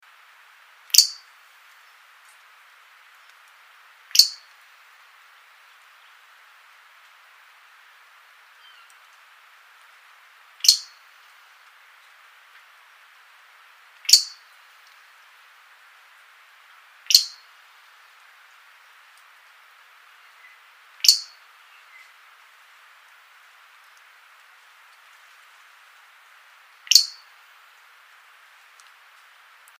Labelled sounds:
Lesser Melampitta (Melampitta lugubris)
- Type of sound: call
- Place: Baliem Valley, Indonesia
- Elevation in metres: 3400
- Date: 2009-07-26